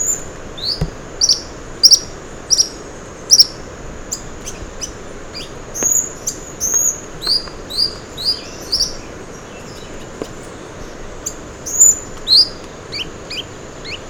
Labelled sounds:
Scaly-breasted Hummingbird (Phaeochroa cuvierii)
- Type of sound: song